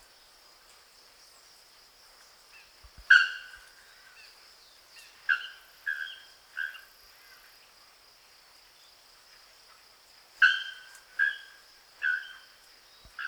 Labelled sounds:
Bare-throated Bellbird (Procnias nudicollis)
- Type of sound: song